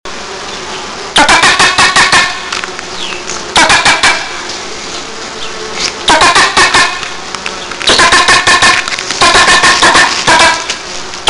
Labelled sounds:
Spanish Imperial Eagle (Aquila adalberti)
- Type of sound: imitation, mimicry/imitation
- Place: Montes de Toledo (near Los Yébenes), Toledo, Castilla-La Mancha, Spain
- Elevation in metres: 100
- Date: 2020-08-31 12:00